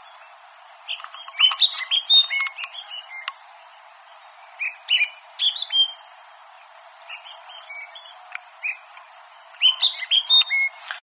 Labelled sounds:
Chestnut Bulbul (Hemixos castanonotus)
- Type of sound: song